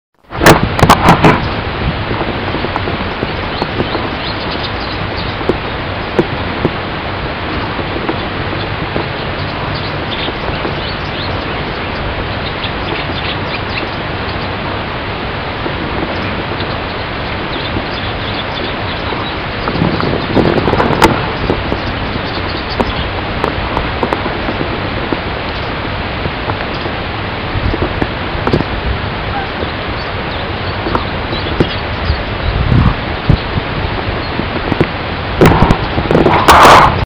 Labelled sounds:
White Wagtail (Motacilla alba)
- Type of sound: song
- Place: Gmina Gryfów Śląski, lwówecki, Województwo dolnośląskie, Poland
- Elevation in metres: 360
- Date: 2020-03-30 10:00